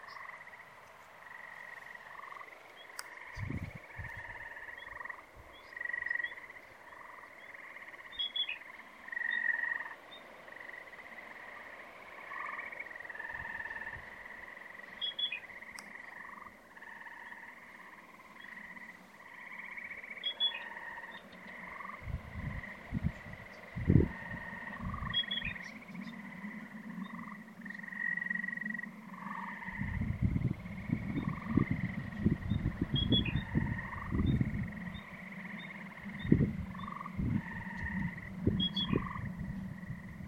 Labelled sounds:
Black Rail (Laterallus jamaicensis)
- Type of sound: song
- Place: Westerly, Washington County, Rhode Island, United States
- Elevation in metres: 1
- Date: 2015-05-30 22:15